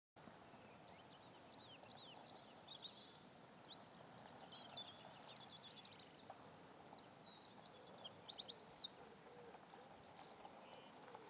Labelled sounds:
Eurasian Wren (Troglodytes troglodytes)
- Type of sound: song
- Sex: male
- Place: Great Britain (near Santon Downham), Suffolk, England, United Kingdom
- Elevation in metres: 10
- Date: 2019-03-24 08:12
- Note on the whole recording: Song from bird in low vegetation by track